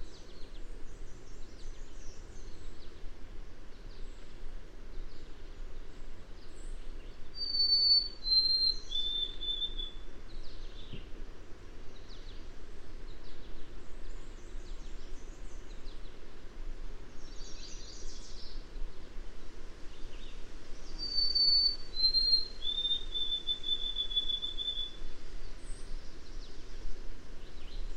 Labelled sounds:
White-throated Sparrow (Zonotrichia albicollis)